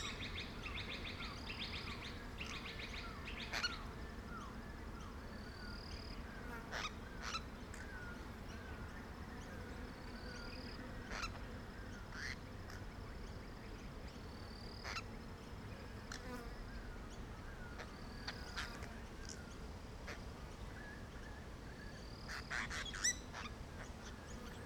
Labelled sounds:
Apostlebird (Struthidea cinerea)
- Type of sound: call